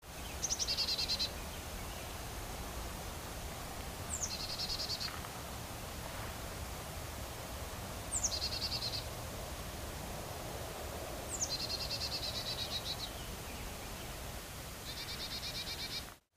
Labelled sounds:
Carolina Chickadee (Poecile carolinensis)
- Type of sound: call
- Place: Garner St Pk, Uvalde Co., TX, United States